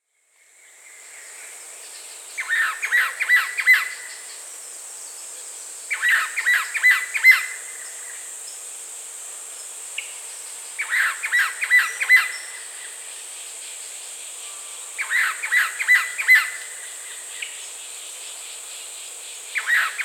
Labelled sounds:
Buff-breasted Paradise Kingfisher (Tanysiptera sylvia)
- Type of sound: song
- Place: Julatten, Mareeba Shire, Queensland, Australia
- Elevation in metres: 440
- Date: 2017-01-19 17:00